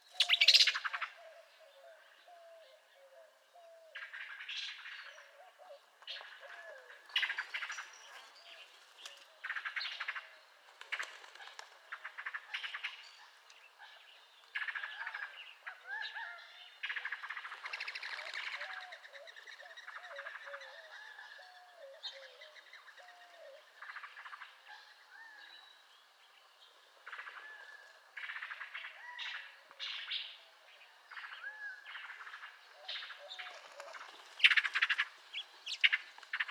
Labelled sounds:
Curve-billed Thrasher (Toxostoma curvirostre)
- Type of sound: interaction calls